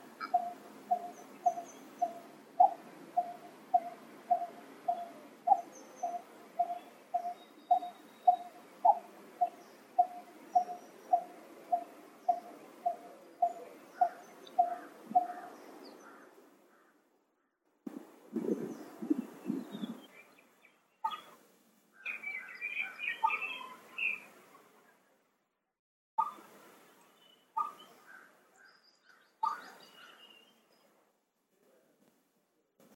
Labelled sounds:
Coppersmith Barbet (Psilopogon haemacephalus)
- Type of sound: song